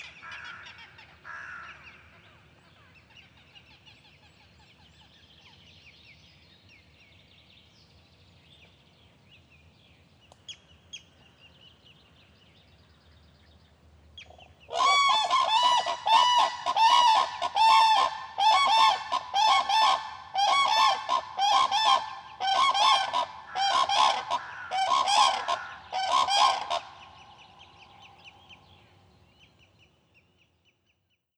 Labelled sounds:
Common Crane (Grus grus)
- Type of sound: call